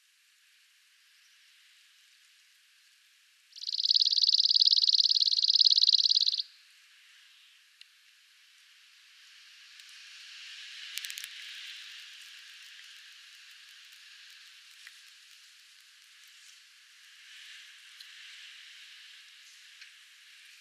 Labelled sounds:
Chipping Sparrow (Spizella passerina)
- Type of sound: song